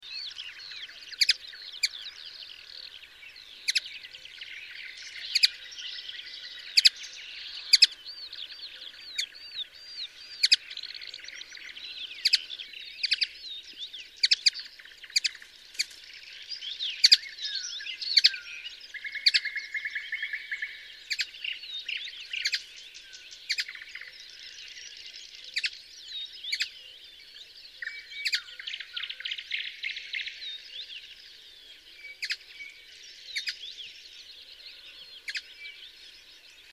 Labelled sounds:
Common Linnet (Linaria cannabina)
- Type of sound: call
- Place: Ottenby, Öland, Sweden
- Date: 2006-05-28